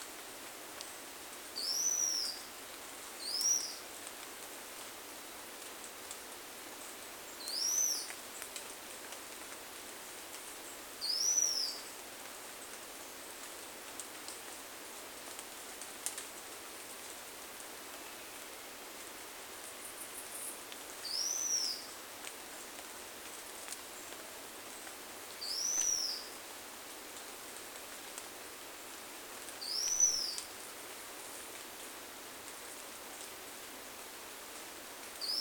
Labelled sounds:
Slaty-backed Chat-Tyrant (Ochthoeca cinnamomeiventris)
- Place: La Cristalina (Neira, Caldas), Colombia
- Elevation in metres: 2500
- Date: 2024-02-26 14:58